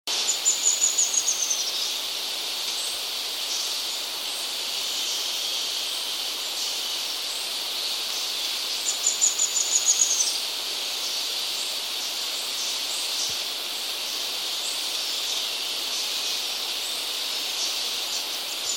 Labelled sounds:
Ash-browed Spinetail (Cranioleuca curtata)
- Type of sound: song
- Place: Caserio Sabanas, Rio Sta. Agueda drainage, Cajamarca, Peru
- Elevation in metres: 1485
- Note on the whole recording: ID not certain. possibly C.antisiensis/baroni.low-pass filtered to reduce noise from rain